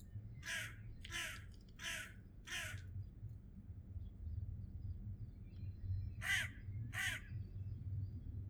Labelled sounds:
Hooded Crow (Corvus cornix)
- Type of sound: call
- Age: adult
- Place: Berlin-Kreuzberg, Germany
- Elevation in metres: 40
- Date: 2023-05-12 07:57
- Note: A foraging couple of Hooded crows (Corvus cornix) communicating with each other. This is a good example of an call and response situation in which the female crow caws four times to make an appropriative claim and the male crow caws two times for affirmation. Urban enviroment with maple, poplar, basswood and plane trees, and also some bushes and lawns. Feeding place covered with gravel. Zoom F2. NR: -12 dB; LPF: No; HPF: No. 14°C, light wind e, sunny and fair sky